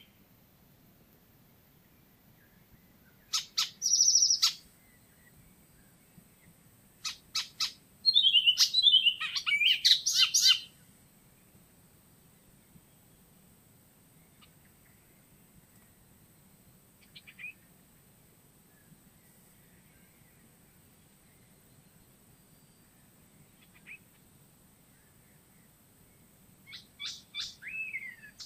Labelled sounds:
Icterine Warbler (Hippolais icterina)
- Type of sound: song